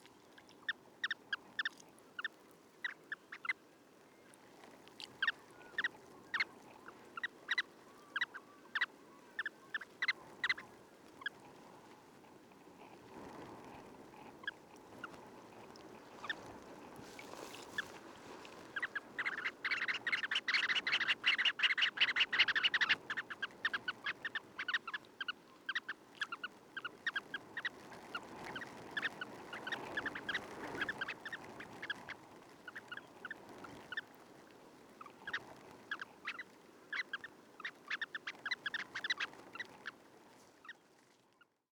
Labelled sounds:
Red Phalarope (Phalaropus fulicarius)
- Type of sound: song